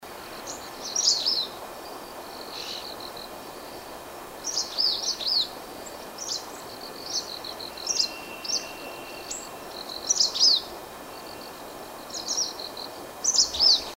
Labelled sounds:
Grey-hooded Warbler (Phylloscopus xanthoschistos)
- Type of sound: song
- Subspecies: jerdoni
- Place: Sengor, Bhutan
- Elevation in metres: 3000
- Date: 2012-11-17 10:30